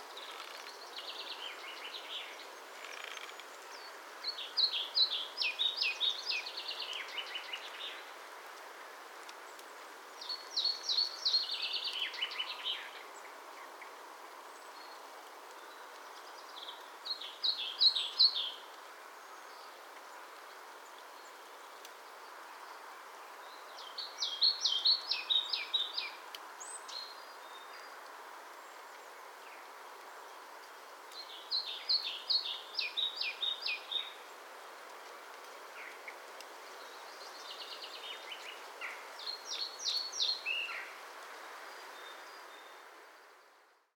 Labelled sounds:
European Pied Flycatcher (Ficedula hypoleuca)
- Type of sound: song